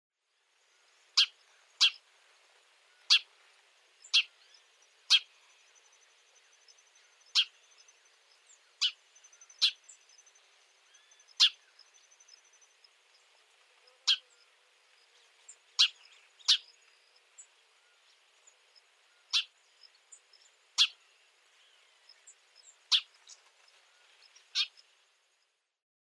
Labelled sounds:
Unicolored Blackbird (Agelasticus cyanopus)
- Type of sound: alarm call
- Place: Isla Irupe (rio San Javier), San Javier, Santa Fe, Argentina